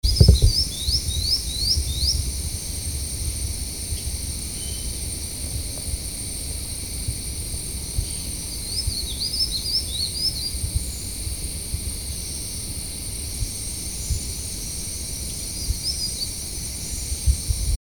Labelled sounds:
Verditer Flycatcher (Eumyias thalassinus)
- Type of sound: call
- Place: Sabah (near Keningau), Bahagian Pedalaman, Sabah, Malaysia
- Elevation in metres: 950
- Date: 2017-04-29 08:30
- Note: Gear use Zoom H5 Recorder Zoom SSH-6 Stereo Condenser Shotgun Microphone